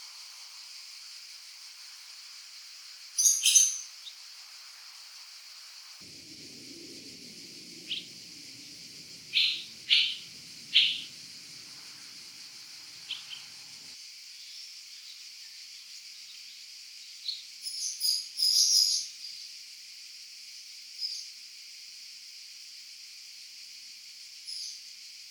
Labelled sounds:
Barn Swallow (Hirundo rustica)